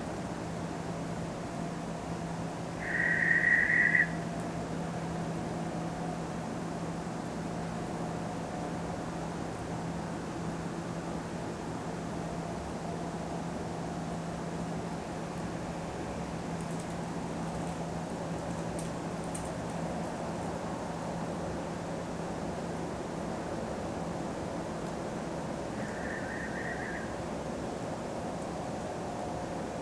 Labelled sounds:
Western Barn Owl (Tyto alba)
- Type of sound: nocturnal flight call